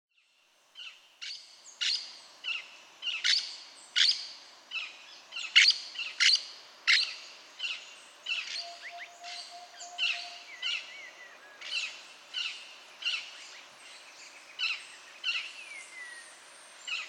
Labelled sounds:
Dusky Parrot (Pionus fuscus)